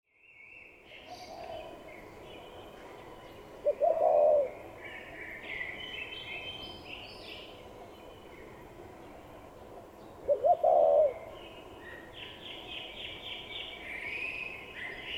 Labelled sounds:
Spotted Dove (Spilopelia chinensis)
- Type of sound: song
- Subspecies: chinensis
- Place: Tianlin Community, Shanghai, China
- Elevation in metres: 10
- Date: 2022-05-11 07:30